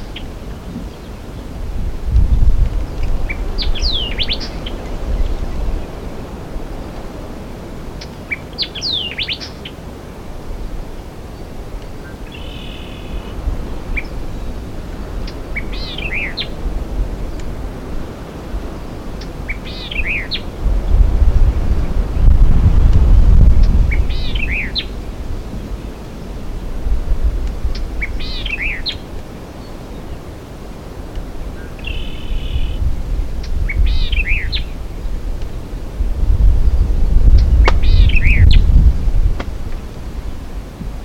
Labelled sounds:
White-eyed Vireo (Vireo griseus)
- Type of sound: song